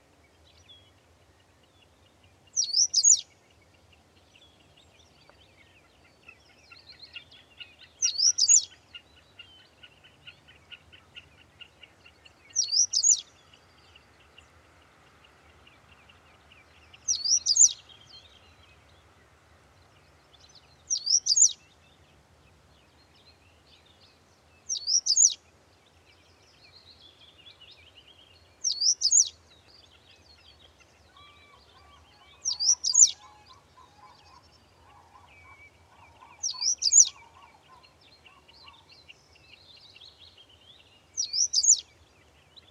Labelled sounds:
Citrine Wagtail (Motacilla citreola)
- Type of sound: song